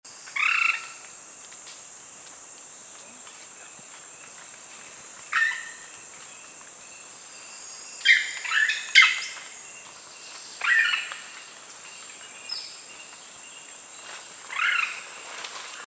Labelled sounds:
Rufous Piha (Lipaugus unirufus)
- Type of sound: call
- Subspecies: unirufus
- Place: Cerro Pirre (lower), Panama
- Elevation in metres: 90
- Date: 2016-12-12